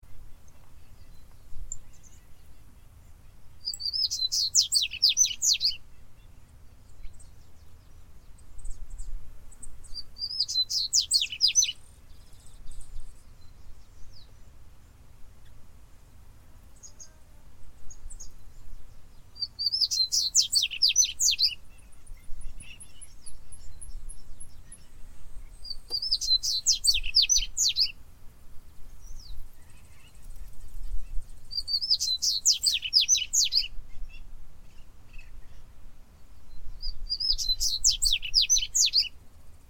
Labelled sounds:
Double-collared Seedeater (Sporophila caerulescens)
- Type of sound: song
- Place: Botucatu, São Paulo, Brazil
- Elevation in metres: 850
- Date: 2018-05-01 10:30